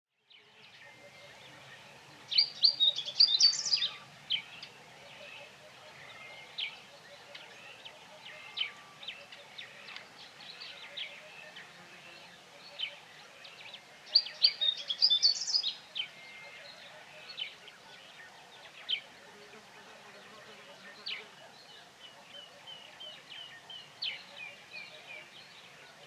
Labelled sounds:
White-bellied Sunbird (Cinnyris talatala)
- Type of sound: song
- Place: Northern Tuli Game Reserve, Botswana
- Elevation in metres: 550
- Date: 2023-09-10 07:00